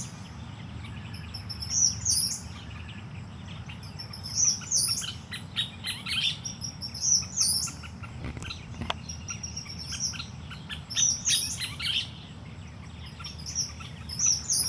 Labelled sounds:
Scissor-tailed Flycatcher (Tyrannus forficatus)